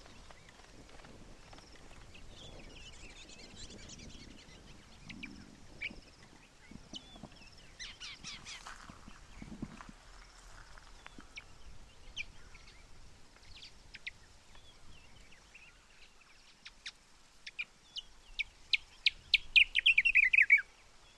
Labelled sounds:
Moustached Grass Warbler (Melocichla mentalis)
- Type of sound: song